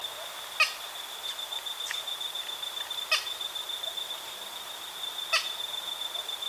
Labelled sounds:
Bicolored Hawk (Accipiter bicolor)
- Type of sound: song
- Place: Cláudio, Minas Gerais, Brazil
- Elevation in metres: 850
- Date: 2013-04-29 07:50